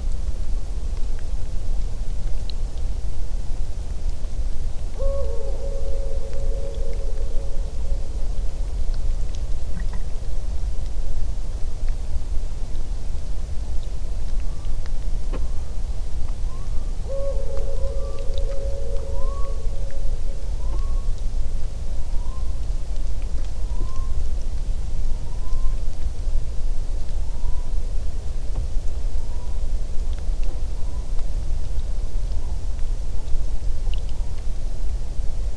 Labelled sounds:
Eurasian Eagle-Owl (Bubo bubo)